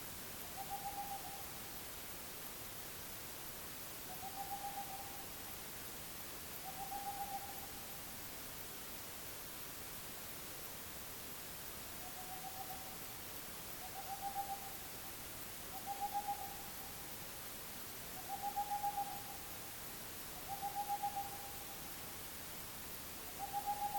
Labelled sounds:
Boreal Owl (Aegolius funereus)
- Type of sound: song